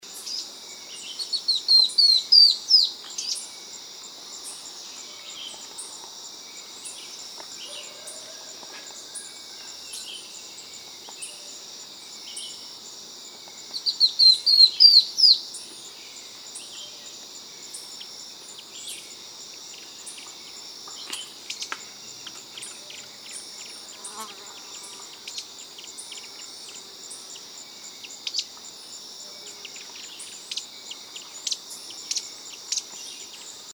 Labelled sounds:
Black-throated Antbird (Myrmophylax atrothorax)
- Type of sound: call, song
- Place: Serra do Navio, AP, Brazil
- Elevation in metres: 170
- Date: 2000-12-02 08:52
- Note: in undergrowth beside road in humid forest